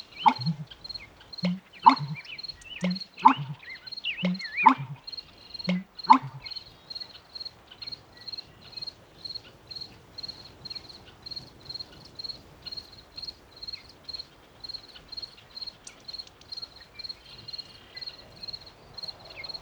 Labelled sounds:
American Bittern (Botaurus lentiginosus)
- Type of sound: song